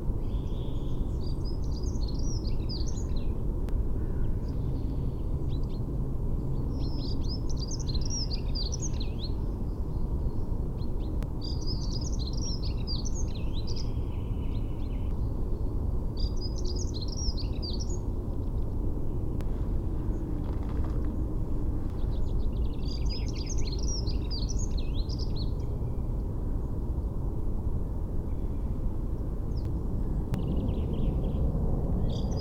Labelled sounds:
Dunnock (Prunella modularis)
- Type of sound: song